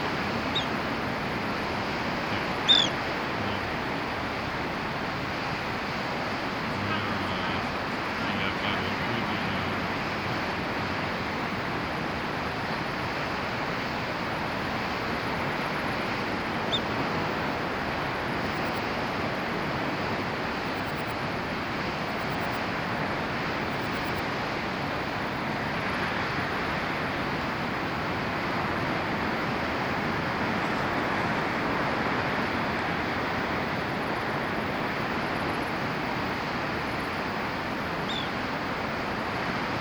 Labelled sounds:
Arctic Tern (Sterna paradisaea)
- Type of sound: flight call, nocturnal flight call
- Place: Ouessant, Finistère, Bretagne, France
- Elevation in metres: 20
- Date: 2020-08-23 01:00